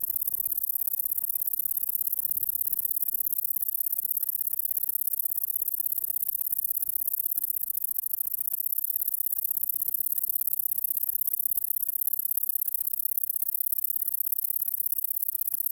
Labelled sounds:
Large Saw-tailed Bush-cricket (Polysarcus denticauda)
- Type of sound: calling song